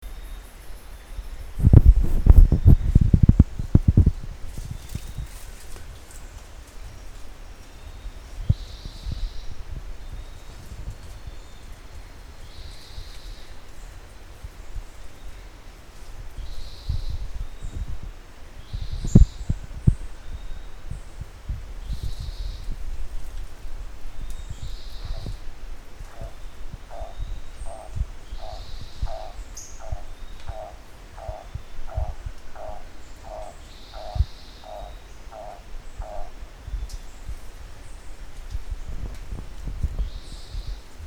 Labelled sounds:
Golden-collared Toucanet (Selenidera reinwardtii)
- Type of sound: call
- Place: Reserva Biologica Colonso-Chalupas, Ecuador
- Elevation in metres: 1100
- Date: 2016-02-15 07:30
- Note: Habitat: relatively undisturbed, closed canopy, forest of the eastern Andean foothills. Steep slopes, little undergrowth